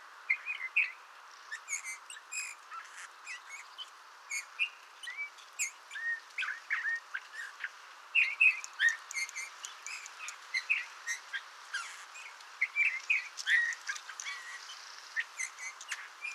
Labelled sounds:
Eurasian Bullfinch (Pyrrhula pyrrhula)
- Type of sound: song